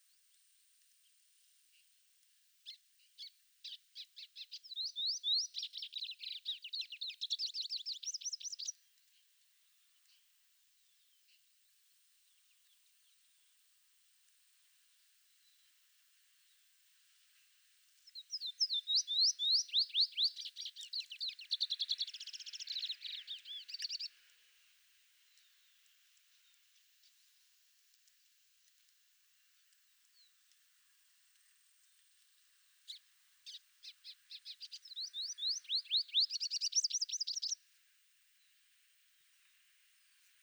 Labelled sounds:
Cinnamon-rumped Seedeater (Sporophila torqueola)
- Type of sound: song